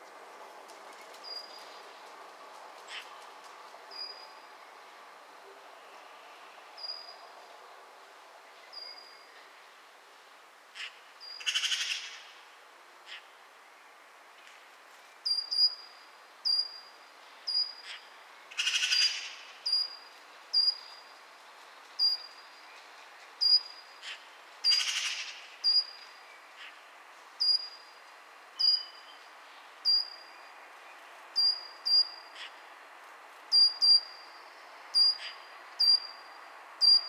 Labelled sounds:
Coal Tit (Periparus ater)
- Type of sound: alarm call